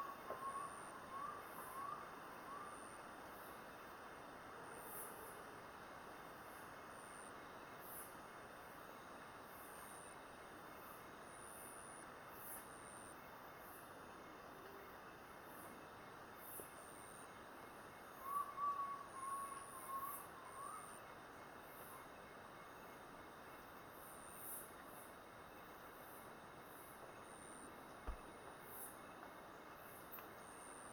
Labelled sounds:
Oriental Bay Owl (Phodilus badius)
- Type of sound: song